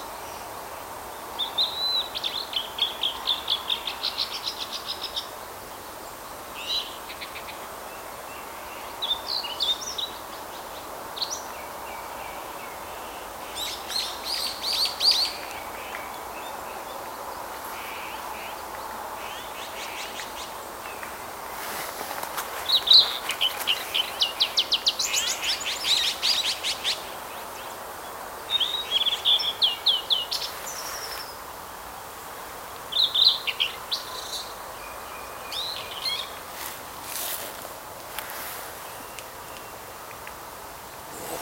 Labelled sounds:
Blue-and-white Flycatcher (Cyanoptila cyanomelana)
- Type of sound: song